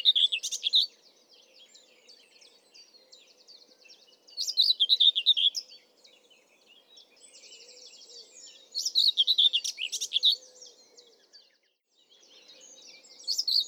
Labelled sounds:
Common Whitethroat (Curruca communis)
- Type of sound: song